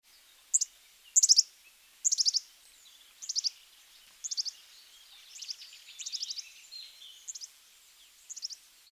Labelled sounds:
European Serin (Serinus serinus)
- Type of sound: flight call
- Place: Monfragüe (near Serradilla), Cáceres, Extremadura, Spain
- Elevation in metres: 240
- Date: 2017-05-02 09:00